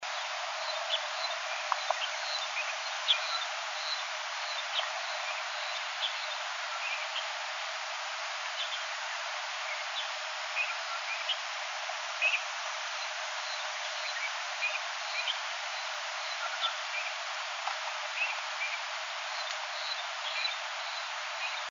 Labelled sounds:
Russet Bush Warbler (Locustella mandelli)
- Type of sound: song
- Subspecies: melanorhyncha
- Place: Hong Kong, Tai Mo Shan, Tsuen Wan District, New Territories, China
- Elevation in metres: 850
- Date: 2016-05-23 10:30